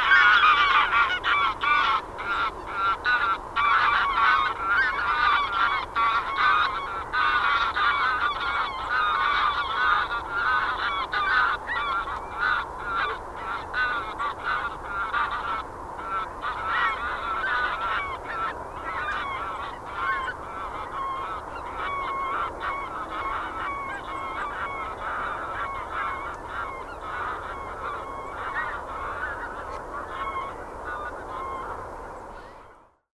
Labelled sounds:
Greylag Goose (Anser anser)
- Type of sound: flight call